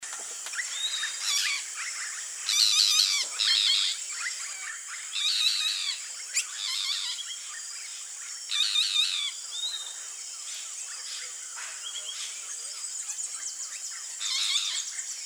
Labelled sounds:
Boat-billed Flycatcher (Megarynchus pitangua)
- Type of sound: begging call, call
- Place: Sacha Lodge, Sucumbios, Ecuador
- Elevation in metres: 240
- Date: 2015-02-21 06:30
- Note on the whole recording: Natural begging calls from two fledged birds as they were fed and followed an adult in open palm-arum growth in water at edge of cocha. Perched about 2-3m up